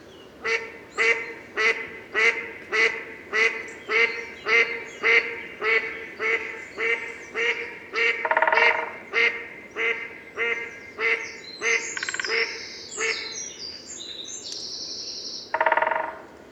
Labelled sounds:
Mallard (Anas platyrhynchos)
- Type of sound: call
- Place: Le Val-Larrey, Côte-d'Or, Bourgogne-Franche-Comté, France
- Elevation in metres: 300
- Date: 2022-02-28 10:00